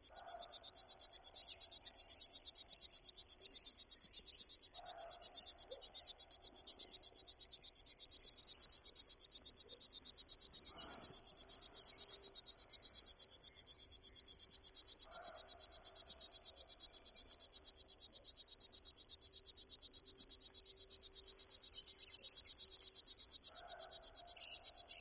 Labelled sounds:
River Warbler (Locustella fluviatilis)
- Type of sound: song